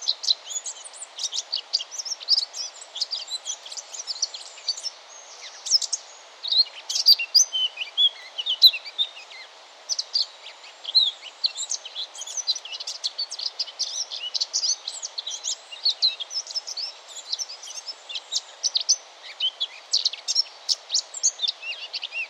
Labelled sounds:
Eurasian Blackcap (Sylvia atricapilla)
- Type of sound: song